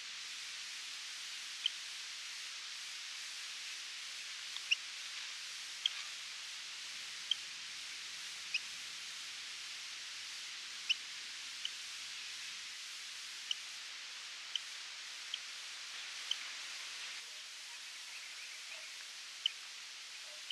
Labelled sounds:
Hangnest Tody-Tyrant (Hemitriccus nidipendulus)